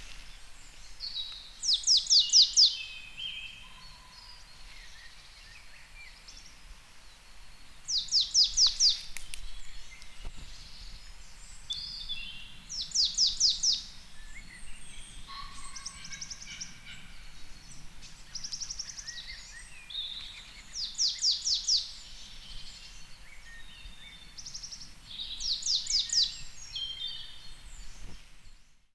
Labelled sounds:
Marsh Tit (Poecile palustris)
- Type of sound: song